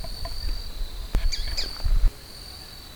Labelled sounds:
Mouse-colored Tyrannulet (Phaeomyias murina)
- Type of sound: call
- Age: adult
- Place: Sede campestre da ADUFG, Hidrolândia, Goiás, Brazil
- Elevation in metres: 750
- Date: 2023-06-24 11:06
- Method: in the hand